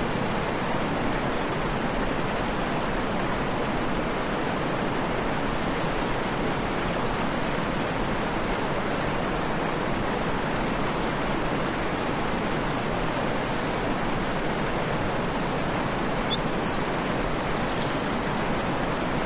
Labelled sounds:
Taczanowski's Tinamou (Nothoprocta taczanowskii)
- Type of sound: Song